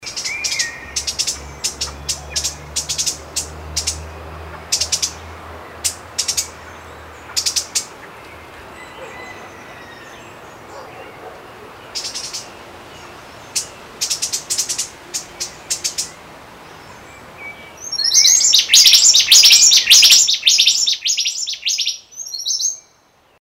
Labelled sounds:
Cabanis's Wren (Cantorchilus modestus)
- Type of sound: call, song
- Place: Hotel Bougainvillea, San Jose, Costa Rica
- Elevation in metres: 1200
- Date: 2012-06-28
- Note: loud song at the end, moving through brush at the edge of the gardens